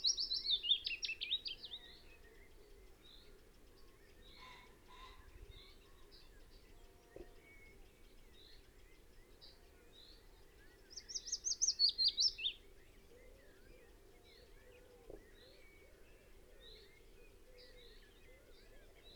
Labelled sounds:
Willow Warbler (Phylloscopus trochilus)
- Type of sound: song